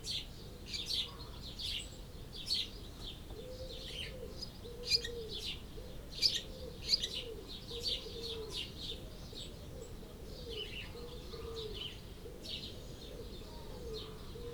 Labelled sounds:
Barn Swallow (Hirundo rustica)
- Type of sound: call